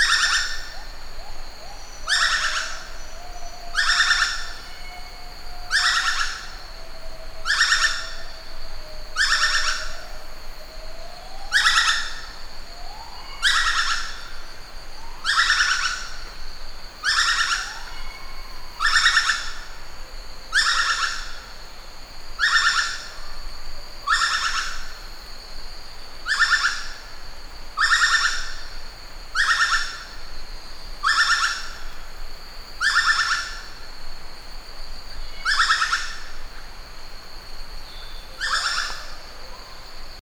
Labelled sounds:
Great Slaty Woodpecker (Mulleripicus pulverulentus)
- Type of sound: call